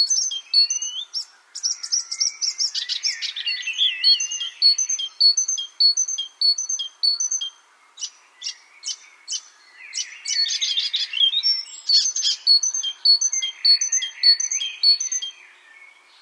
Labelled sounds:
Icterine Warbler (Hippolais icterina)
- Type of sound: song